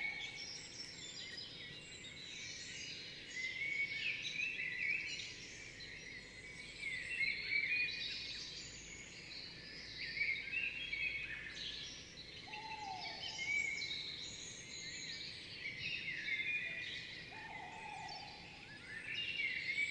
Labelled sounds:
Common Blackbird (Turdus merula)
- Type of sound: song